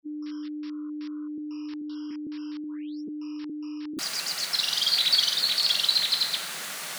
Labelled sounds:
Buff-winged Cinclodes (Cinclodes fuscus)
- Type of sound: flight call
- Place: Valle Challhuaco, Bariloche (PN Nahuel Huapi), Río Negro, Argentina
- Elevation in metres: 1500
- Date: 2012-11-09
- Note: C. lopezlanusorum (López-Lanús 2019) Figure 6a. BLL358/33 ( first release: SEAVE = Sistema de Etiquetado Acústico Visual por Espectrograma)